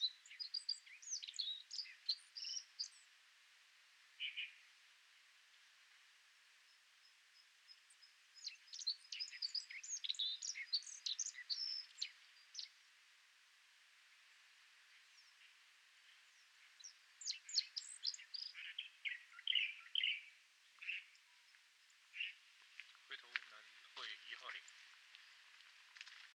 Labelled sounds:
Black-faced Bunting (Emberiza spodocephala)
- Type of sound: song